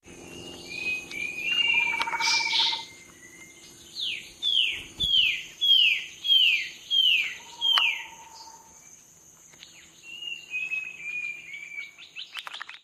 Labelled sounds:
Short-tailed Babbler (Pellorneum malaccense)
- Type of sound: call, song
- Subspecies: malaccense
- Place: Nee Soon Swamp, Singapore
- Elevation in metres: 50
- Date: 2010-07-18